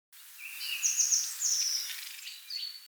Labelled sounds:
Eurasian Treecreeper (Certhia familiaris)
- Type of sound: song
- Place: Waldrand, Feldmark Nord, Hagenheim/Hofstetten, Landsberg am Lech, Oberbayern, Bayern, Germany
- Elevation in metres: 700
- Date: 2021-03-07 09:06